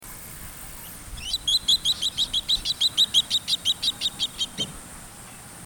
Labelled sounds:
Bronze-winged Jacana (Metopidius indicus)
- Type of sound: call
- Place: Carambolim Lake, Goa, India
- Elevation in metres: 6
- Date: 2010-01-09